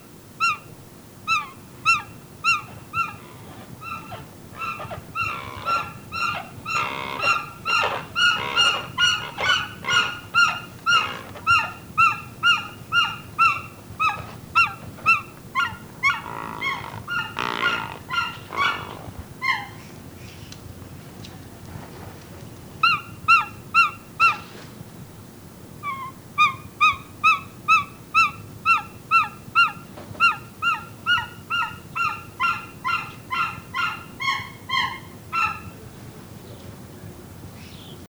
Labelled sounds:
White-winged Guan (Penelope albipennis)
- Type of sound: male song and female rasping call